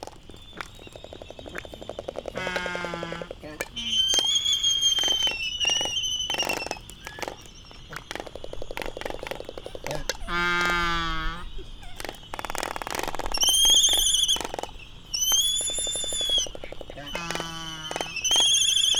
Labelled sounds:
Laysan Albatross (Phoebastria immutabilis)
- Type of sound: call
- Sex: female, male
- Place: Sand Island, Midway Atoll, United States
- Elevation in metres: 10
- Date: 2012-03-16 18:27
- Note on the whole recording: Laysan albatross soundscape ... not filtered ... open lavalier mics ... pair dancing ... voices ... windblast ... traffic